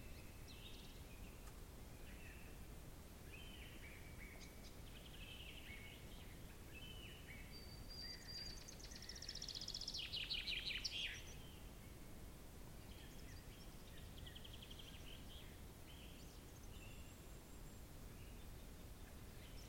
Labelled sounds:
Common Chaffinch (Fringilla coelebs)
- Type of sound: song